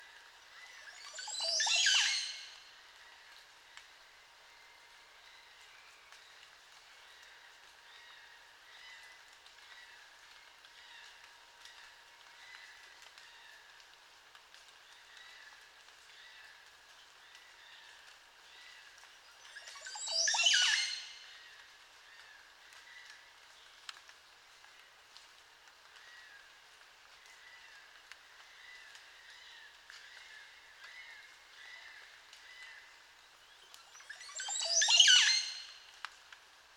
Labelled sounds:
Montezuma Oropendola (Psarocolius montezuma)
- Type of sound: song
- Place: Xalapa-Enríquez, Xalapa, Veracruz, Mexico
- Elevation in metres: 1400
- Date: 2021-01-17 07:00